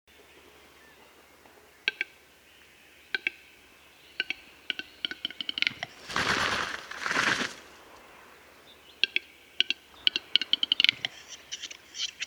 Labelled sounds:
Western Capercaillie (Tetrao urogallus)
- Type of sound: song
- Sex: male
- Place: Yremossen, Hjo, Västergötland, Sweden
- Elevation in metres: 220
- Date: 2014-04-20 05:32
- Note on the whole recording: Displaying. Female call in background